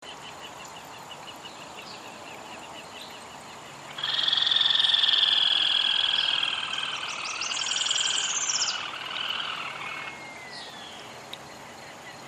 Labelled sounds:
Rufous-sided Crake (Laterallus melanophaius)
- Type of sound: song
- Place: Terra de Areia, Rio Grande do Sul, Brazil
- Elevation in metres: 20
- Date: 2011-08-06 08:00